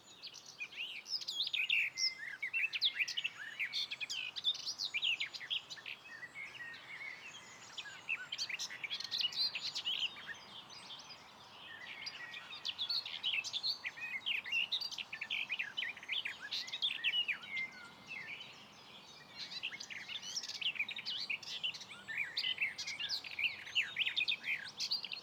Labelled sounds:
Garden Warbler (Sylvia borin)
- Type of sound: song